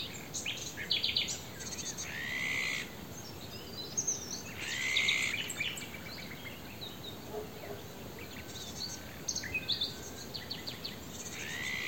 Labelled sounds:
Common Nightingale (Luscinia megarhynchos)
- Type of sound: song